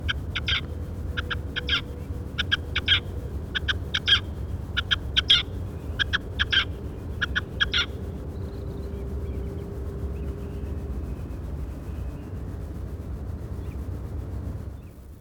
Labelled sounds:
Red-legged Partridge (Alectoris rufa)
- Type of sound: call
- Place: Houghton Regis, Central Bedfordshire, England, United Kingdom
- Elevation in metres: 120
- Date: 1993-01-30
- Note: Red-legged partridge song ..? not filtered ... parabolic ... downloaded in mono ... background noise ... recorded early morning